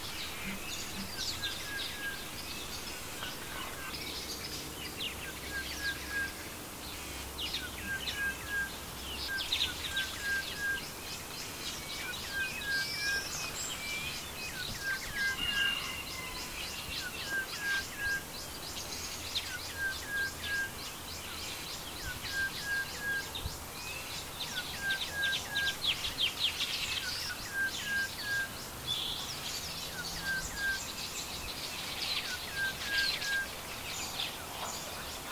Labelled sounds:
Orange-breasted Bushshrike (Chlorophoneus sulfureopectus)
- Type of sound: call
- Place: Rustenburg, Bojanala, North West, South Africa
- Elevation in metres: 1100
- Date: 2015-12-11 07:00
- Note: Bird seen calling from within a bush in a rural area near town